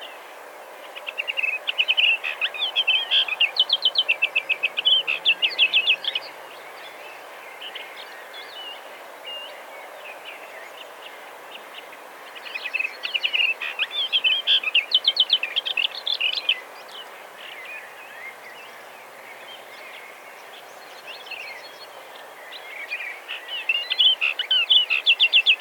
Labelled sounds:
Booted Warbler (Iduna caligata)
- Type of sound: song